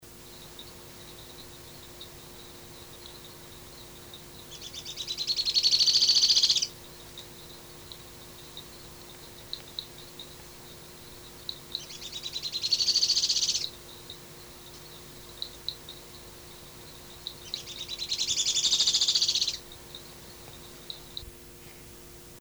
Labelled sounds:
Puna Thistletail (Asthenes helleri)
- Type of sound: song
- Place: Puno: Sandia, Peru
- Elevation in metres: 3050
- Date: 1983-12-25